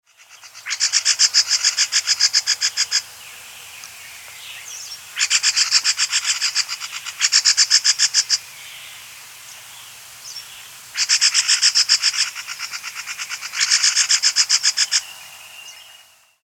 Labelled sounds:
Rusty-cheeked Scimitar Babbler (Erythrogenys erythrogenys)
- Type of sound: call
- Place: Doi Ang Khang, Thailand
- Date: 1999-02-27
- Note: chattering calls